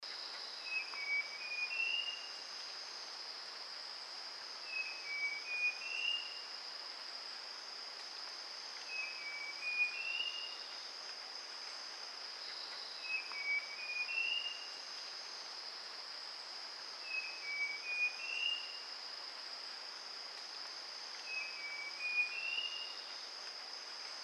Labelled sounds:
Rusty Mouse-warbler (Origma murina)
- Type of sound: song
- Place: Tanah Rubu, Manokwari Regency, West Papua, Indonesia
- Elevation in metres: 1700
- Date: 2018-11-26 11:07